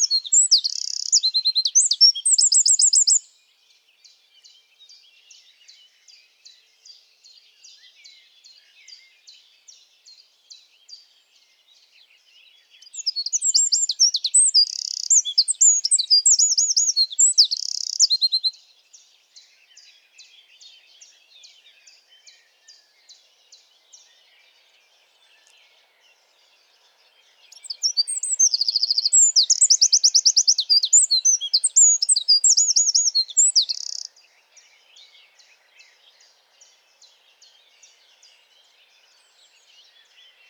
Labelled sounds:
Eurasian Wren (Troglodytes troglodytes)
- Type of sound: song